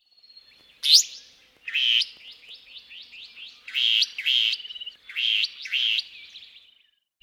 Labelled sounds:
Restless Flycatcher (Myiagra inquieta)
- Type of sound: call
- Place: Irymple, New South Wales, Australia
- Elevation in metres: 190
- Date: 2013-10-10 09:30